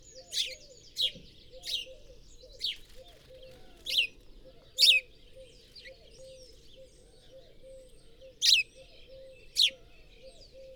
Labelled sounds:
House Sparrow (Passer domesticus)
- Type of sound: call
- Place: Ryedale District (near Helperthorpe), North Yorkshire, England, United Kingdom
- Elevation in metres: 80
- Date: 2017-03-11 06:34
- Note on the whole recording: House sparrow calls ... not filtered ... parabolic ... background noise